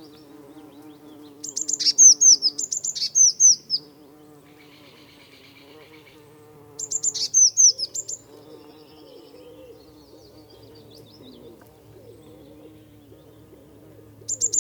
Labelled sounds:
Eurasian Blue Tit (Cyanistes caeruleus)
- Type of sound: song